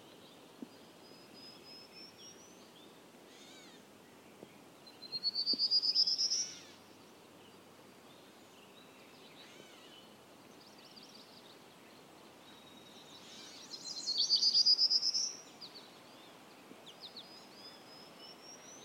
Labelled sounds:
Prairie Warbler (Setophaga discolor)
- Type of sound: song